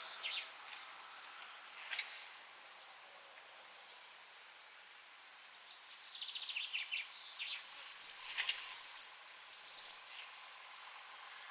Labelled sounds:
Yellowhammer (Emberiza citrinella)
- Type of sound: song